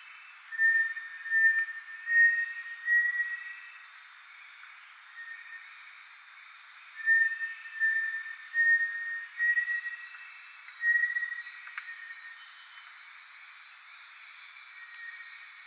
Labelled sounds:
Bartlett's Tinamou (Crypturellus bartletti)
- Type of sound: song